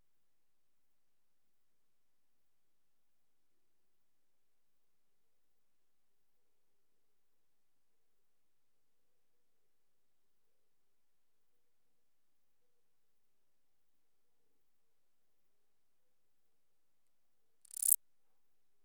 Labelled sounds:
Stal's Saddle Bush-cricket (Lluciapomaresius stalii)
- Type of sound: calling song